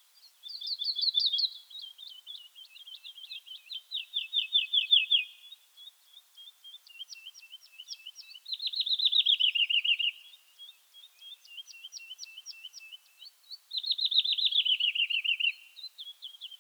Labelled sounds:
Woodlark (Lullula arborea)
- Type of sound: song